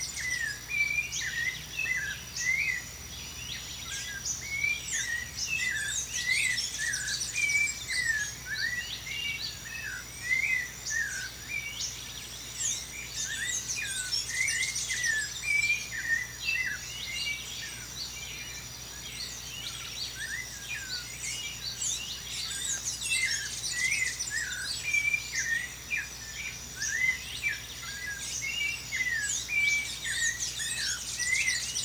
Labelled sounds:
Dagua Thrush (Turdus daguae)
- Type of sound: song